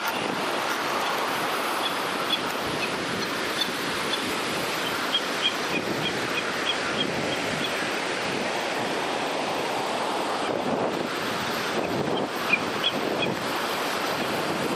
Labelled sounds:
White-backed Stilt (Himantopus melanurus)
- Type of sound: alarm call
- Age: adult
- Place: Florianopolis, Praia do campeche, Santa Catarina, Brazil
- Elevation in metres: 0
- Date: 2022-05-11 16:57